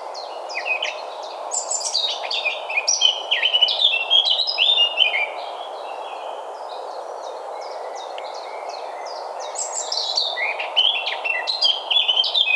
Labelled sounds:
Eurasian Blackcap (Sylvia atricapilla)
- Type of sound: song